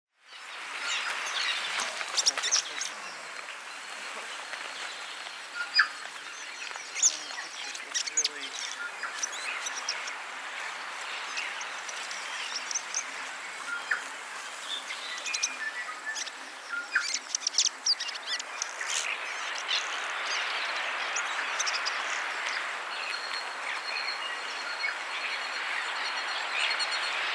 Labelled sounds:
Welcome Swallow (Hirundo neoxena)
- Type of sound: call
- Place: Tiritiri Matangi Island, New Zealand
- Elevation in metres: 60
- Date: 2016-11-23 14:30
- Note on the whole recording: Natural vocalizations from several birds flying over grass near the lighthouse